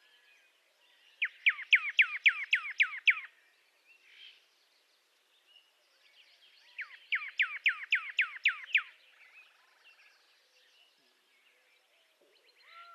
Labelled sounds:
Pyrrhuloxia (Cardinalis sinuatus)
- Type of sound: song